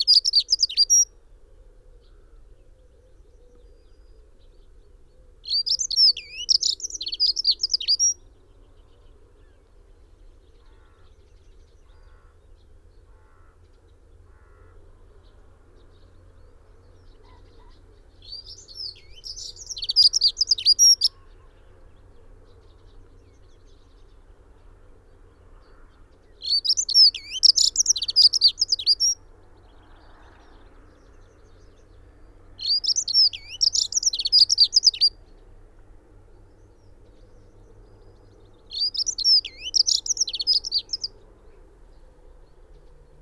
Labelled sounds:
Dunnock (Prunella modularis)
- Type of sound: song